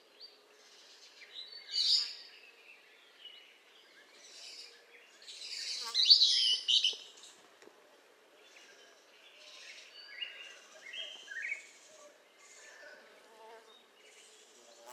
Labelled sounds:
Thick-billed Kingbird (Tyrannus crassirostris)
- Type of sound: call